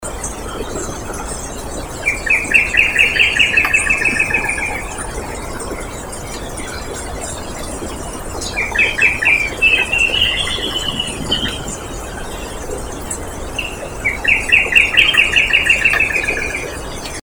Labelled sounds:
Dusky Antbird (Cercomacroides tyrannina)
- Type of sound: song, subsong
- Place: Vía Antigua a Neiva, Mirador de los tucanes, Colombia
- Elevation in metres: 1300
- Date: 2020-06-26 09:30